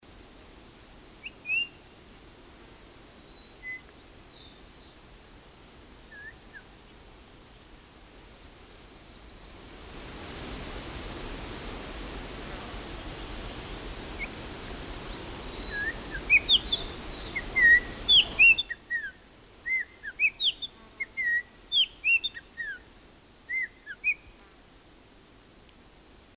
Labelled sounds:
Yellow-backed Oriole (Icterus chrysater)
- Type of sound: song
- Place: Alrededores de Toche, Cajamarca, Tolima, Colombia
- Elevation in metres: 2000
- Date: 1998-07-20 09:59